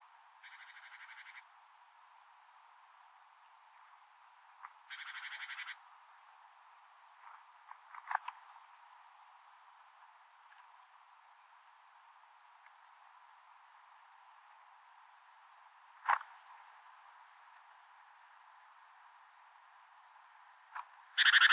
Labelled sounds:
Great Tit (Parus major)
- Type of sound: call
- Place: Siebentischwald, Augsburg, Bavarian Swabia, Bavaria, Germany
- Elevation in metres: 500
- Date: 2015-01-23 07:30
- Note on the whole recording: 'warning call' -- 'call' at end in mixed forest - sound was trapped - For all improvement suggestions of this Bird I would be obliged!